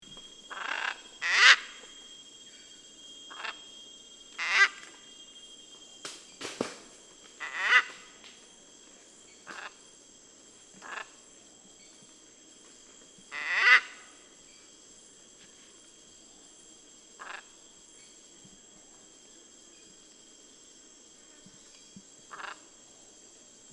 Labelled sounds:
Blue-and-yellow Macaw (Ara ararauna)
- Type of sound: call
- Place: Cristalino Jungle Lodge, MT, Brazil
- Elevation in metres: 250
- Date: 2009-09-10 09:30
- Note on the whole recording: calls from perched birds